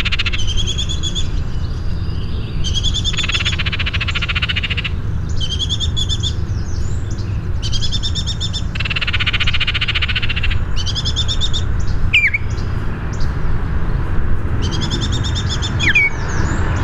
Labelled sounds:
Baltimore Oriole (Icterus galbula)